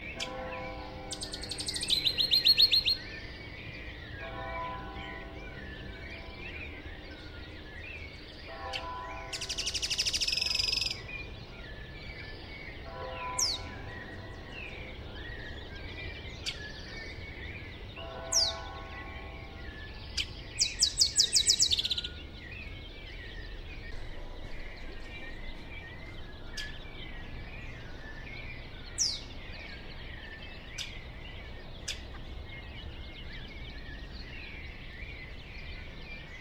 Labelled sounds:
White-throated Towhee (Melozone albicollis)
- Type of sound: song
- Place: MEX, Oax, oaxaca Jardin Botanico, Mexico
- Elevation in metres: 1600
- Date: 2015-06-29 07:30
- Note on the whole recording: Wildtronics robin/thrush in background in the middle of Oaxaca downtown. My recording number 800 in XC